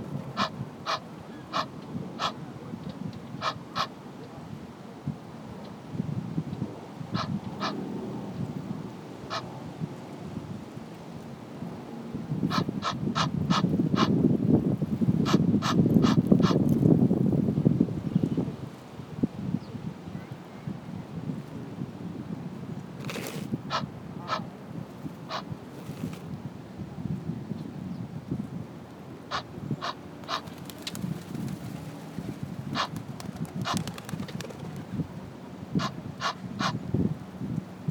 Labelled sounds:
Egyptian Goose (Alopochen aegyptiaca)
- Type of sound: call